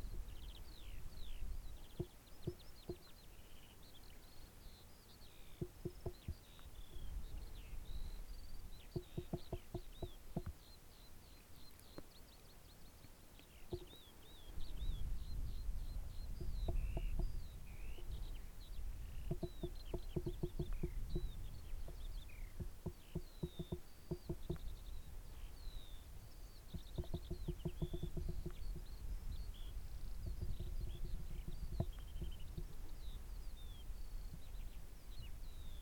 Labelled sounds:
Eurasian Skylark (Alauda arvensis)
- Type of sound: song